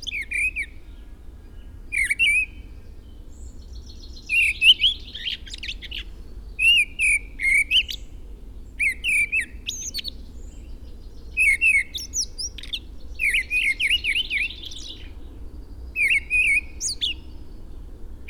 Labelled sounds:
Mistle Thrush (Turdus viscivorus)
- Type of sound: song